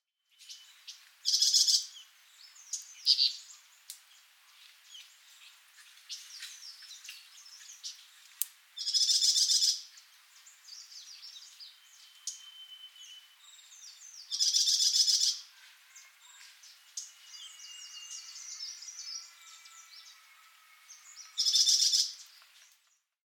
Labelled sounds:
Dark-backed Sibia (Heterophasia melanoleuca)
- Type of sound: call
- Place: Doi Inthanon National Park, Chiang Mai, Thailand
- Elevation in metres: 1600
- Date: 2014-12-03 17:30